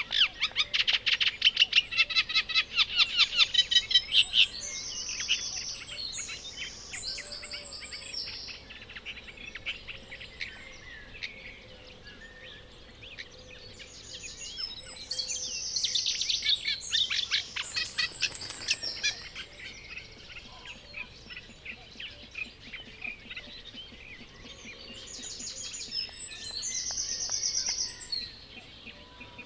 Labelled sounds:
Eurasian Reed Warbler (Acrocephalus scirpaceus)
- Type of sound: song